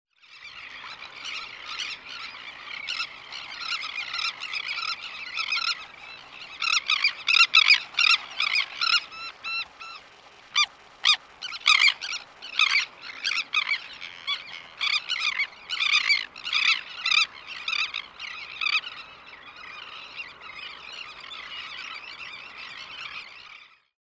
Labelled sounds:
Elegant Tern (Thalasseus elegans)
- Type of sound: flight call
- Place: J Street Marina, Chula Vista, San Diego Co, California, United States
- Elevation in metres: 0
- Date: 2019-07-12 06:13
- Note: most calling here came from one bird in flight, many present